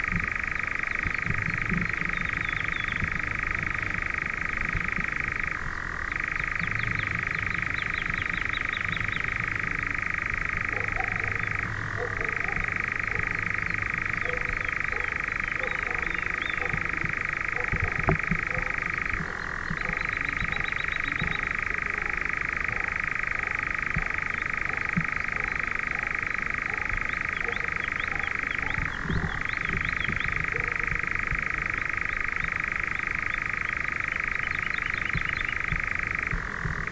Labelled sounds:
European Nightjar (Caprimulgus europaeus)
- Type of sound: song
- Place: Hel, pucki, pomorskie, Poland
- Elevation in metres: 2
- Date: 2016-06-15 23:50